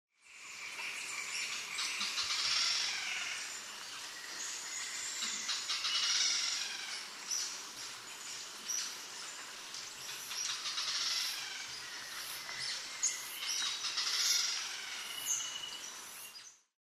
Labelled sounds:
Lineated Foliage-gleaner (Syndactyla subalaris)
- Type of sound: song
- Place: Piedra del Amor, Huila, Colombia
- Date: 2021-11-15 06:30